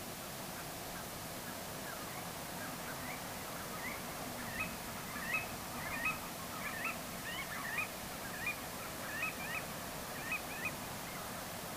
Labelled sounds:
Red Knot (Calidris canutus)
- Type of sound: call, flight call, nocturnal flight call
- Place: Rochefort, Charente-Maritime, Nouvelle-Aquitaine, France
- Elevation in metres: 10
- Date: 2023-05-12 03:12